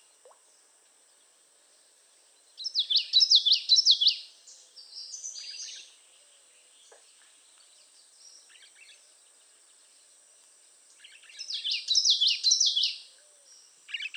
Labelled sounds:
Common Yellowthroat (Geothlypis trichas)
- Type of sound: song